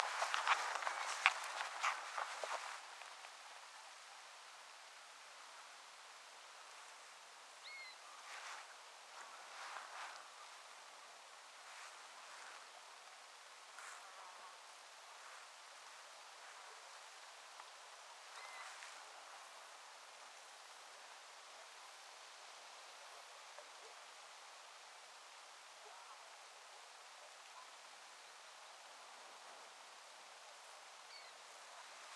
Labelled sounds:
European Golden Plover (Pluvialis apricaria)
- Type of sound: flight call
- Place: Noordwijk, Noordwijk, South Holland, Netherlands
- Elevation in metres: 10
- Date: 2023-09-10 08:55